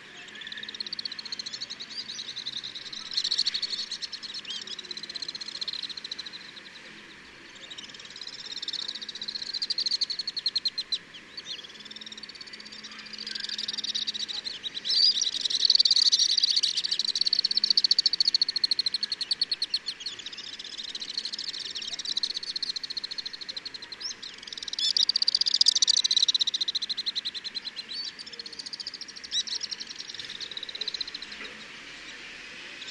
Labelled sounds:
Alpine Swift (Tachymarptis melba)
- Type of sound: flight call